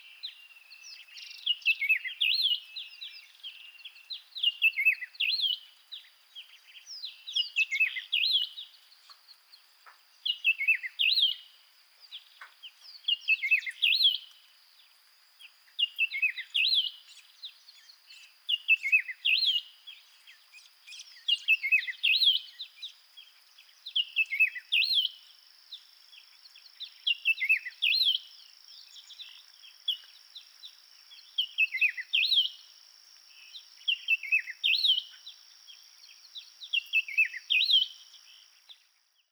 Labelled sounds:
White-browed Scrub Robin (Cercotrichas leucophrys)
- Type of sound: song